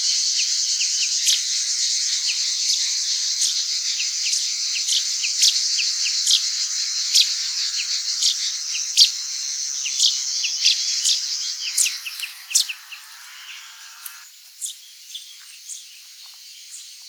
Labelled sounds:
Common Chaffinch (Fringilla coelebs)